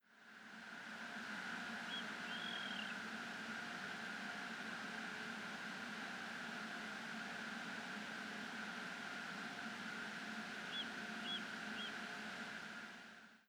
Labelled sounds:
Water Rail (Rallus aquaticus)
- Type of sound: flight call
- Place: Tychy Hetmańska (near Tychy), Tychy, śląskie, Poland
- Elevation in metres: 260
- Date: 2019-06-19 02:44